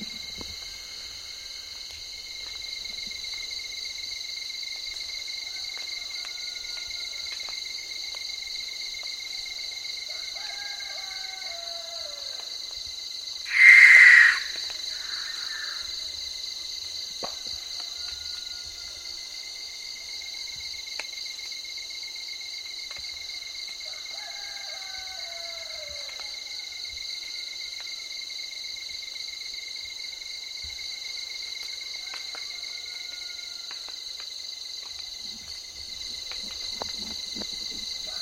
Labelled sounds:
Sulawesi Masked Owl (Tyto rosenbergii)
- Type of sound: call